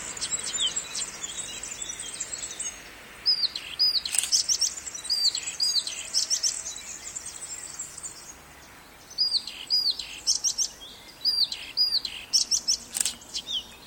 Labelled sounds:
Blyth's Reed Warbler (Acrocephalus dumetorum)
- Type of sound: song